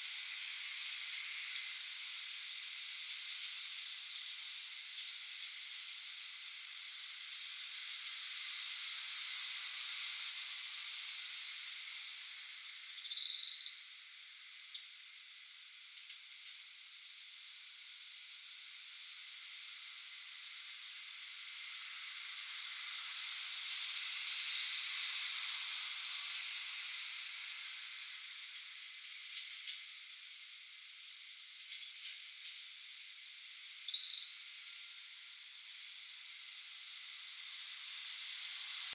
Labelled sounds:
Tropical Kingbird (Tyrannus melancholicus)
- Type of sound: call